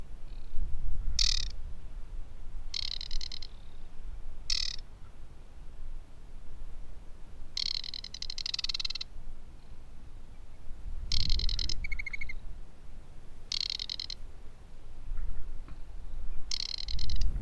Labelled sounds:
Aquatic Warbler (Acrocephalus paludicola)
- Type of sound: song
- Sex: male
- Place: Biebrza NP, Gmina Trzcianne (near Szorce), moniecki, podlaskie, Poland
- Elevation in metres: 100
- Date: 2018-06-19 16:30